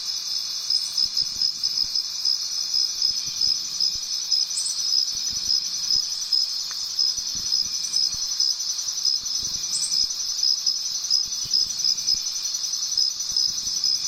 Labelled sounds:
New Guinea Scrubfowl (Megapodius decollatus)